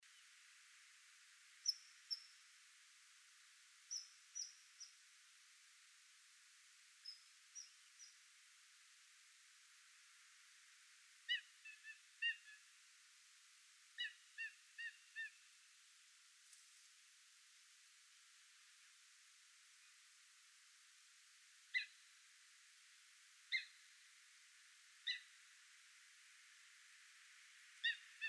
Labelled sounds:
Eurasian Coot (Fulica atra)
- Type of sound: call, flight call
- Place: Mortel, Mook en Middelaar, Limburg, Netherlands
- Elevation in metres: 20
- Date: 2019-02-19 23:09